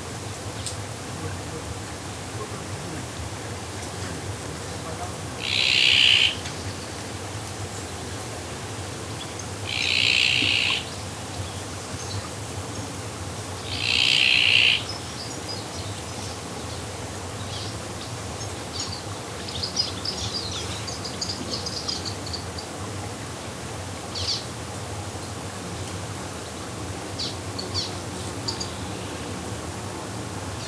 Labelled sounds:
Iberian Magpie (Cyanopica cooki)
- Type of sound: call